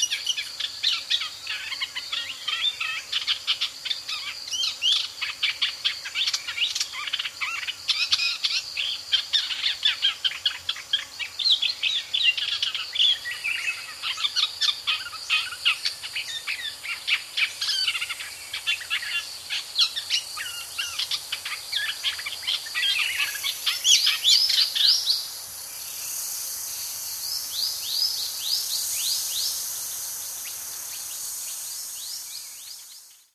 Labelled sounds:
Thick-billed Warbler (Arundinax aedon)
- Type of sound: song